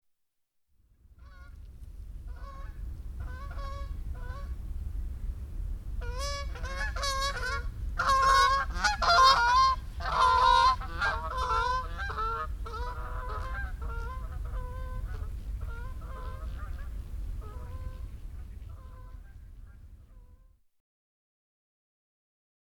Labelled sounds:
Canada Goose (Branta canadensis)
- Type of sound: call
- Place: Send, Surrey, England, United Kingdom
- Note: Calls of a small flock flying overhead